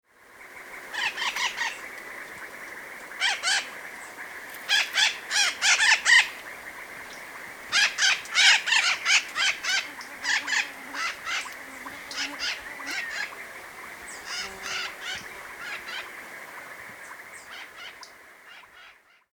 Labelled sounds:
Red-shouldered Macaw (Diopsittaca nobilis)
- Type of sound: flight call
- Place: El Pauji, Venezuela
- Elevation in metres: 900
- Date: 2010-12-02